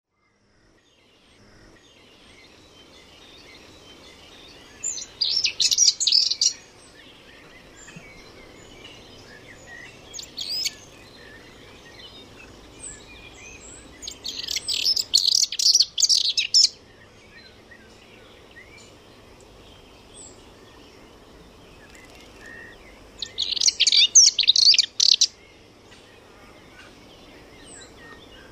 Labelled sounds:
Moltoni's Warbler (Curruca subalpina)
- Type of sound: song
- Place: Salsomaggiore Terme, Provincia di Parma, Emilia-Romagna, Italy
- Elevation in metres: 240
- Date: 2017-05-14 10:37
- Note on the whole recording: Sing by a male perched on the wires of the electric current and among the bushes